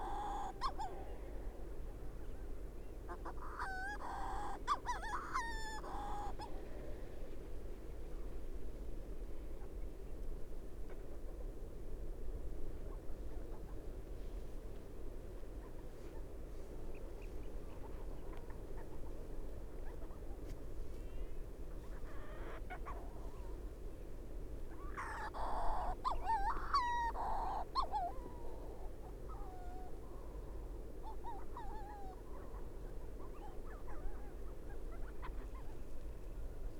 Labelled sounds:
Manx Shearwater (Puffinus puffinus)